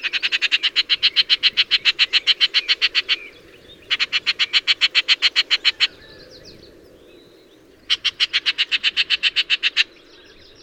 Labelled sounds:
Bullock's Oriole (Icterus bullockii)